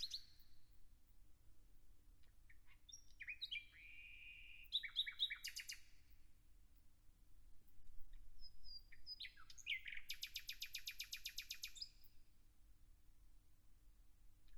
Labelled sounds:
Common Nightingale (Luscinia megarhynchos)
- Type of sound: song